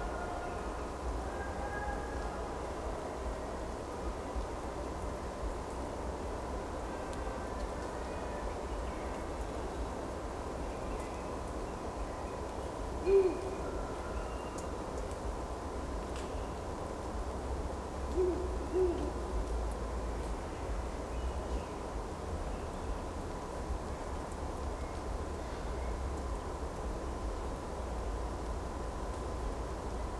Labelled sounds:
Ural Owl (Strix uralensis)